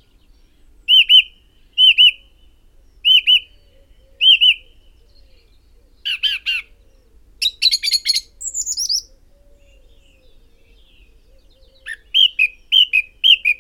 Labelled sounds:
Song Thrush (Turdus philomelos)
- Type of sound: song